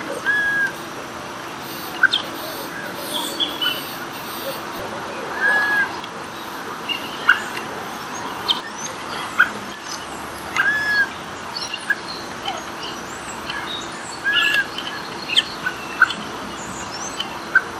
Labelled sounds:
Swainson's Flycatcher (Myiarchus swainsoni)
- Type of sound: call
- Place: Reserva do Setor Sítio de Recreio Caraíbas-Goiânia, Goiás, Brazil
- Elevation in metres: 750
- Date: 2019-12-02 15:05